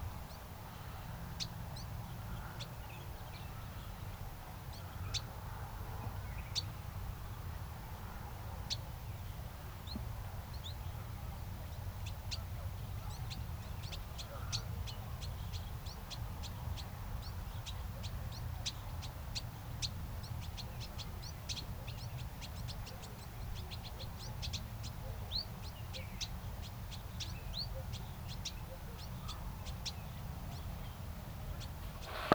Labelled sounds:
Red-billed Firefinch (Lagonosticta senegala)
- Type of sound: call